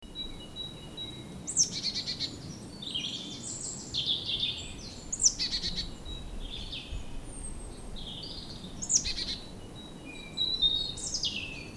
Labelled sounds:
Marsh Tit (Poecile palustris)
- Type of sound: call
- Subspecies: palustris
- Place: Effingham Forest, Surrey, United Kingdom
- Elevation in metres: 200